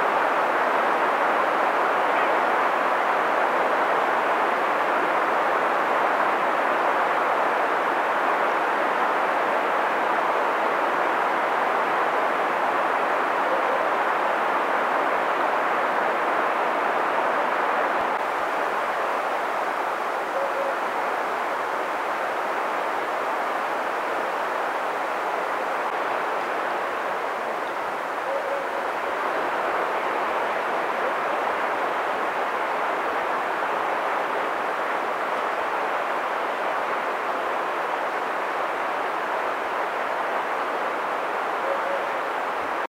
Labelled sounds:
Himalayan Owl (Strix nivicolum)